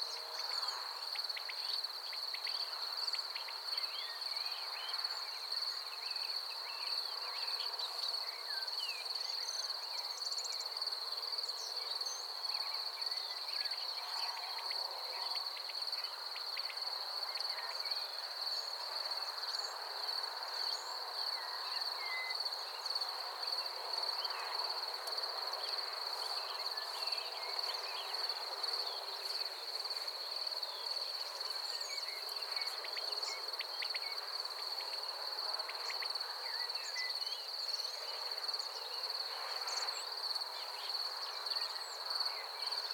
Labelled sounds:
Common Quail (Coturnix coturnix)
- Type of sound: song